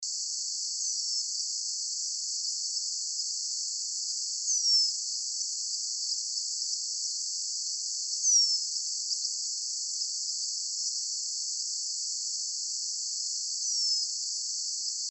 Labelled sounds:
Eurasian Penduline Tit (Remiz pendulinus)
- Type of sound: flight call
- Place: Lommel, Limburg, Vlaams Gewest, Belgium
- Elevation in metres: 20
- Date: 2018-11-09 10:09